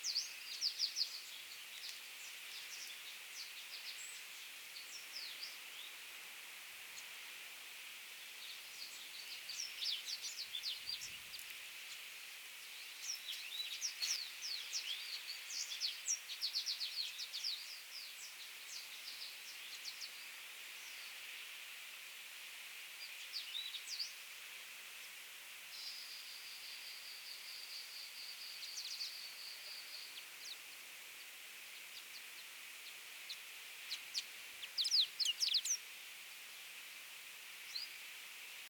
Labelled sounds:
Drakensberg Siskin (Crithagra symonsi)
- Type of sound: song